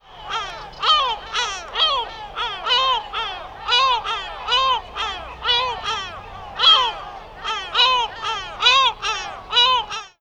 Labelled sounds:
Yellow-legged Gull (Larus michahellis)
- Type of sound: alarm call
- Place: Marseille, Bouches-du-Rhône, Provence-Alpes-Côte d'Azur, France
- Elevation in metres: 60
- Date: 2020-10-06 17:55